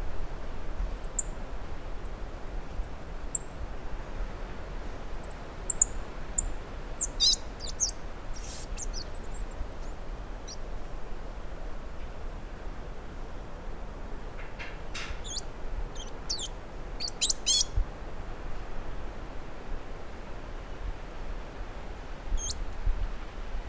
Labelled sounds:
Rufous-winged Tanager (Tangara lavinia)
- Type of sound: song